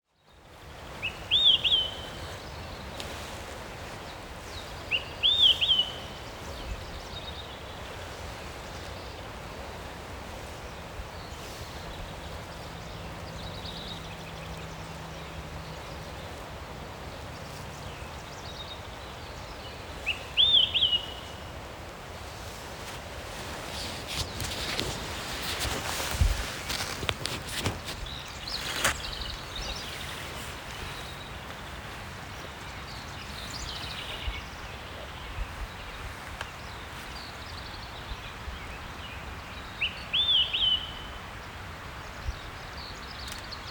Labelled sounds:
Olive-sided Flycatcher (Contopus cooperi)
- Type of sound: call, song, drum
- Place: Upper Beaver Meadows-RMNP, Larimer Cty, Colorado, United States
- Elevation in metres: 2600
- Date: 2022-06-04 06:41